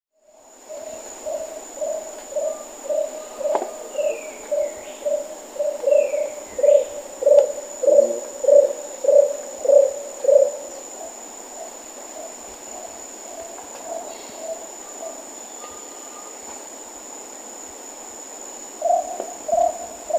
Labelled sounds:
Scarlet-crowned Barbet (Capito aurovirens)
- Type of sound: song
- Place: Muyuna lodge, Loreto, Peru
- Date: 2010-08-03 9:30